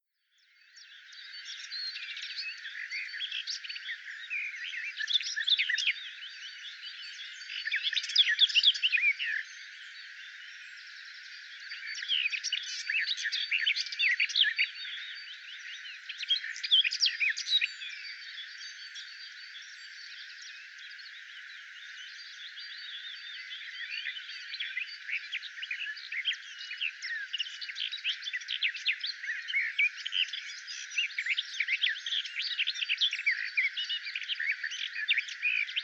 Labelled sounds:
Garden Warbler (Sylvia borin)
- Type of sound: song
- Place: Vijfhoek Diemen, Netherlands
- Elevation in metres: -1
- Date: 2019-04-26 07:00
- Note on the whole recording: normalized. high pass filter (traffic and airplanes) and some low pass filter as well